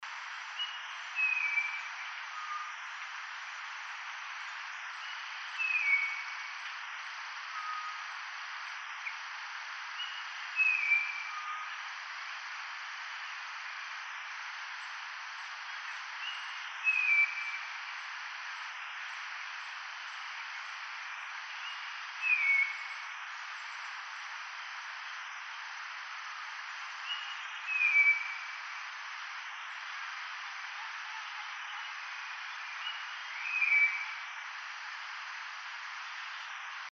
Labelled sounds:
Black-bibbed Cicadabird (Edolisoma mindanense)
- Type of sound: song
- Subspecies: ripleyi
- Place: Ulot River, Paranas, Samar National Park, Eastern Visayas, Philippines
- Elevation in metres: 140
- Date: 2020-02-25 08:22
- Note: Thanks to Rob Hutchinson for confirming the ID: although not identical to other recordings of this species, its song is known to be quite varied